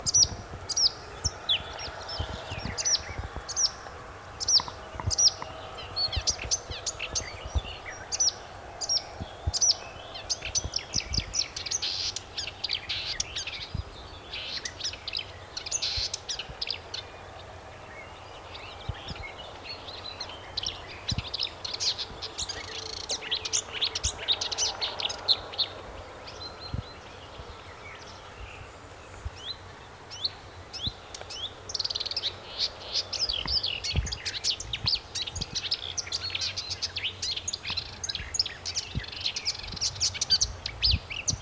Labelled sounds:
Marsh Warbler (Acrocephalus palustris)
- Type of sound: song
- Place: Gedser, Kroghage, Denmark
- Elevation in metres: 2
- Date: 2014-06-25 06:55